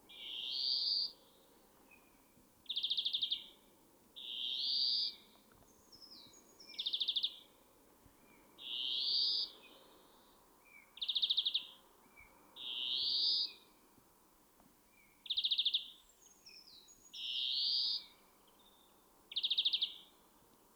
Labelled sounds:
European Greenfinch (Chloris chloris)
- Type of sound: song